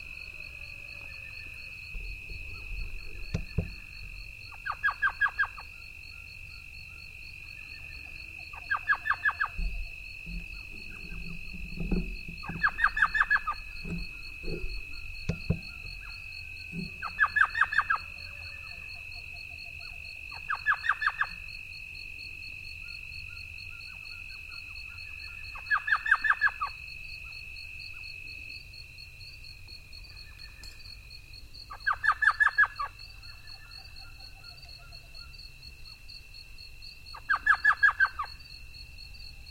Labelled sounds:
Elf Owl (Micrathene whitneyi)
- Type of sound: song